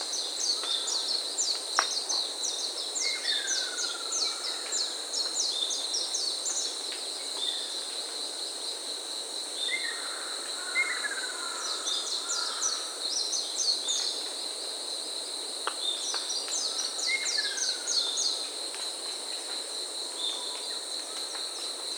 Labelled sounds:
Okinawa Robin (Larvivora namiyei)
- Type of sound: song